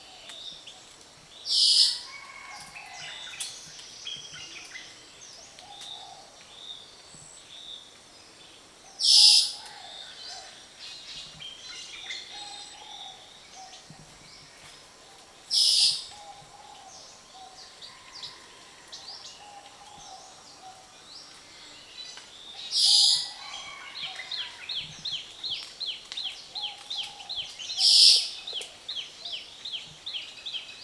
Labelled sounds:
Blue Whistling Thrush (Myophonus caeruleus)
- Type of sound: call
- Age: adult
- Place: eBird hotspot: Baan Maka Nature Lodge, Kaeng Krachan, Thailand
- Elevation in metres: 130
- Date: 2023-02-11 08:14